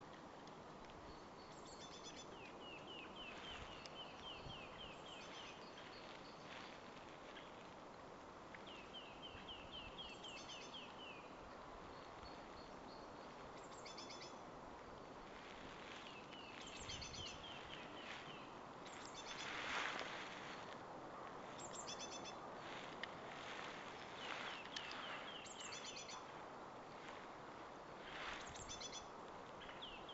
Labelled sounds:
Eurasian Nuthatch (Sitta europaea)
- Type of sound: song
- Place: Cheboksary, gorod Cheboksary, Chuvashia, Russian Federation
- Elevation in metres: 180
- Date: 2013-03-23 10:00